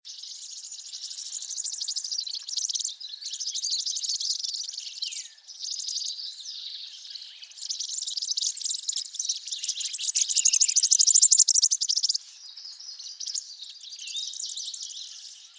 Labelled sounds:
Chipping Sparrow (Spizella passerina)
- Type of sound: subsong
- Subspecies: arizonae
- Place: San Bernardino National Wildlife Refuge, Cochise County, Arizona, United States
- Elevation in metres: 1100
- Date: 2020-04-10 07:38